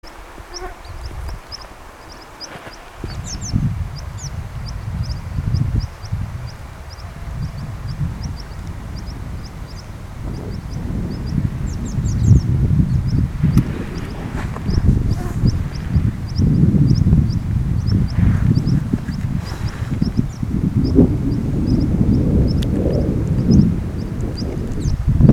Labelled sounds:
Buff-bellied Pipit (Anthus rubescens)
- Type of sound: alarm call, flight call
- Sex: female, male
- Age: adult
- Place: Momskiy Natsional'nyy Ulus, Sakha Republic, Russian Federation
- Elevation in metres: 1200
- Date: 2021-07-04 10:00